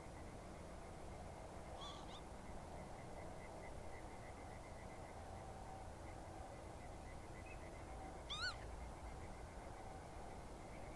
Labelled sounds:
Northern Lapwing (Vanellus vanellus)